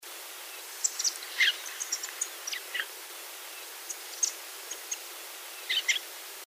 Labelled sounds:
Raimondi's Yellow Finch (Sicalis raimondii)
- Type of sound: call
- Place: Lomas de Lachay, Lima, Peru
- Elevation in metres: 100
- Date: 2010-01-27 12:30
- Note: two call types from a small fly-over flock